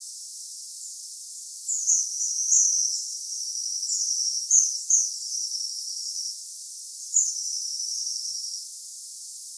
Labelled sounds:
Long-tailed Tit (Aegithalos caudatus)
- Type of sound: alarm call
- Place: Augsburg, Lech km 47, 0--km 50, 4, Germany
- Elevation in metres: 500
- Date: 2013-09-21 17:00
- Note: In mixed forest with high rate of bushes -- sound was trapped